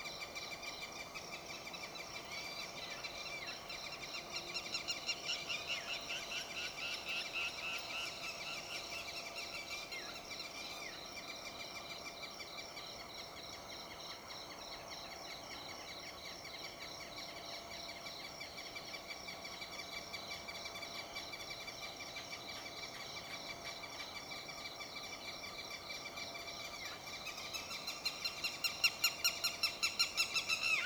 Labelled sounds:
Red-wattled Lapwing (Vanellus indicus)
- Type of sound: alarm call